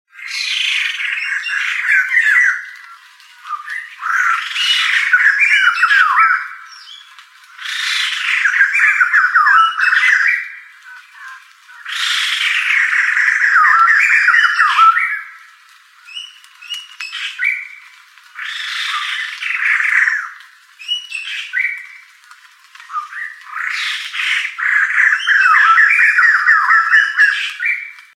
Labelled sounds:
White-crested Laughingthrush (Garrulax leucolophus)
- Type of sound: song
- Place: Tambon Nam Nao, Amphoe Nam Nao, Chang Wat Phetchabun, Thailand
- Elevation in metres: 850
- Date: 2017-01-10 08:30